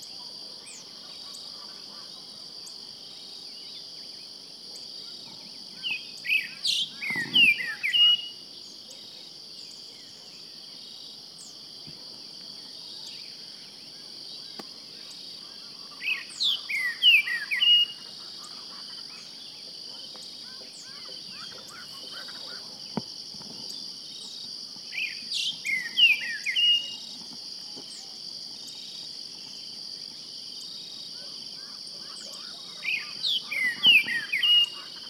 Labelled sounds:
Streaked Saltator (Saltator striatipectus)
- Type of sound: song